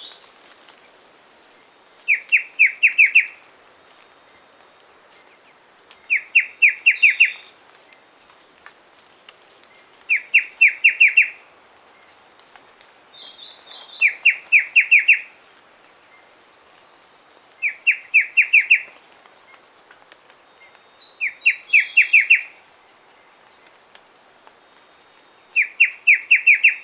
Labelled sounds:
Blyth's Shrike-babbler (Pteruthius aeralatus)
- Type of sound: song